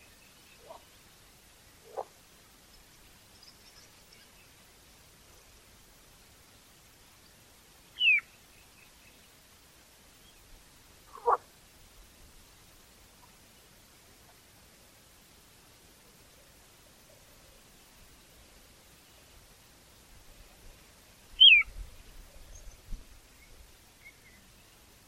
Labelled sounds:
Little Ringed Plover (Charadrius dubius)